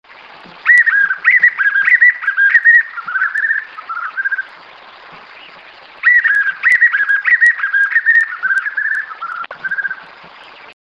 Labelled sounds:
White-eared Puffbird (Nystalus chacuru)
- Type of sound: song
- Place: Bairro do Jaceguava, São Paulo, SP, Brazil
- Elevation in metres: 747
- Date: 2008-08-07 08:30
- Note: Repeat 2x